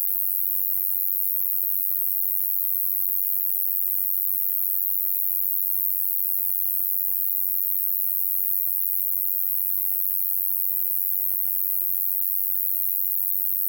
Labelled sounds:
Large Conehead (Ruspolia nitidula)
- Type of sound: calling song